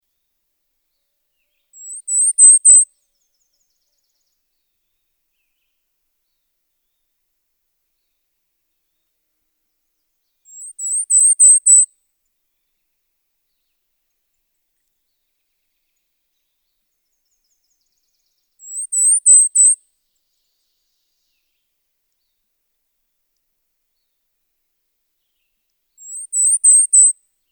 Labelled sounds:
Cape May Warbler (Setophaga tigrina)
- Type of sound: song
- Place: Stony River Road, Lake Co., Minnesota, United States
- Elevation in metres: 575
- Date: 2012-06-06 09:00
- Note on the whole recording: natural vocalization from a bird singing near the top of a large Black spruce in spruce-tamarack forest